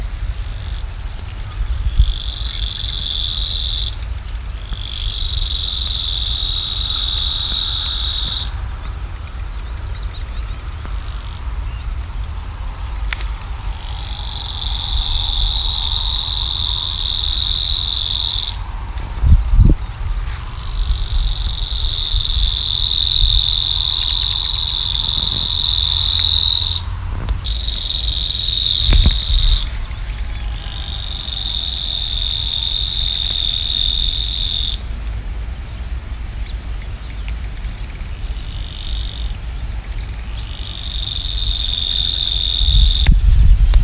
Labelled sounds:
Savi's Warbler (Locustella luscinioides)
- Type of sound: song
- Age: adult
- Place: Klepp, Rogaland, Norway
- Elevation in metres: 0
- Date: 2018-05-18 16:00
- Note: Bird singing in a area of wetland with a lot of bushes. Near a lake